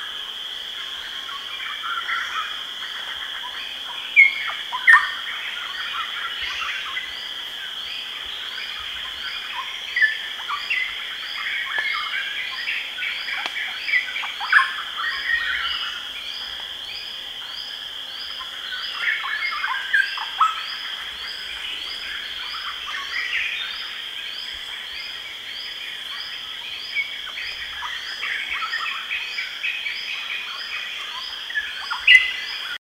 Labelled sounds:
Western Nicator (Nicator chloris)
- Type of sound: song